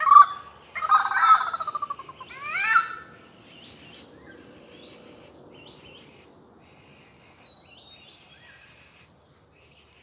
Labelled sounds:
Orange-footed Scrubfowl (Megapodius reinwardt)
- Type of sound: call, duet
- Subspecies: tumulus
- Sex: female, male
- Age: adult
- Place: Lee Point, Darwin Municipality, Northern Territory, Australia
- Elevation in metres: 10
- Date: 2021-08-09 08:26
- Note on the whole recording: territorial call